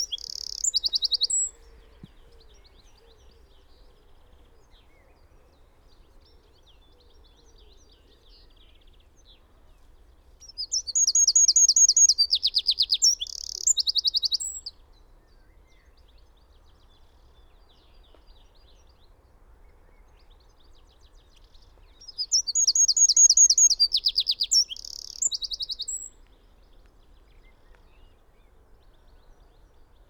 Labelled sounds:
Eurasian Wren (Troglodytes troglodytes)
- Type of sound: song